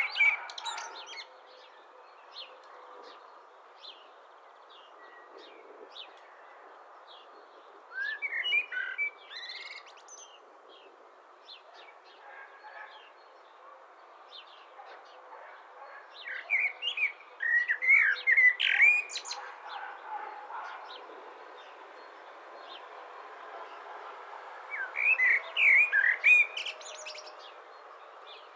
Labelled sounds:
Common Blackbird (Turdus merula)
- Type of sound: song